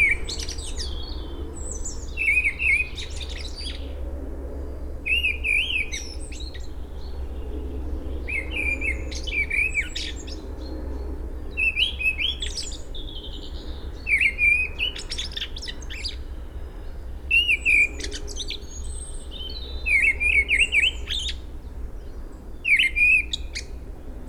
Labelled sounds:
Mistle Thrush (Turdus viscivorus)
- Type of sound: song